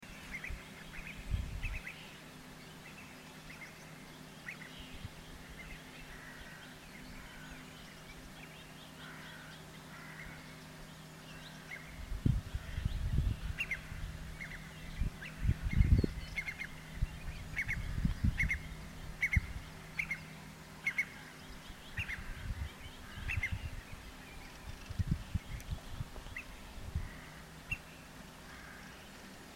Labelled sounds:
Eurasian Curlew (Numenius arquata)
- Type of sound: alarm call
- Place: Leksand Municipality, Dalarnas län, Sweden
- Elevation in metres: 160
- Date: 2019-06-14 05:00
- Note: Could be from both land and water, not sure